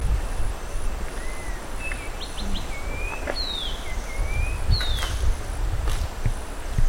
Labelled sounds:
Chestnut-breasted Nigrita (Nigrita bicolor)
- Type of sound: call
- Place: Jomoro, Western Region, Ghana
- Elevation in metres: 80
- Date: 2016-11-14 08:00